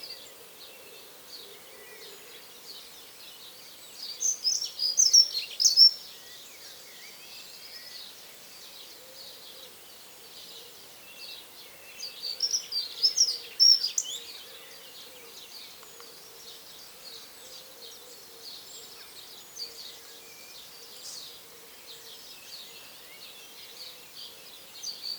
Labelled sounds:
Dunnock (Prunella modularis)
- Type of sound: song